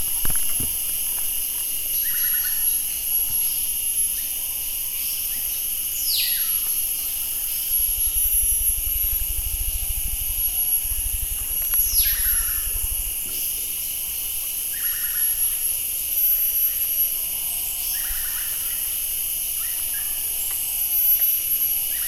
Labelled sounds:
Great Slaty Woodpecker (Mulleripicus pulverulentus)
- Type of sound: call
- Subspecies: pulverulentus
- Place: Taman Negara National Park, Malaysia
- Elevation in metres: 220
- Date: 2019-05-31 07:00
- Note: Bird unseen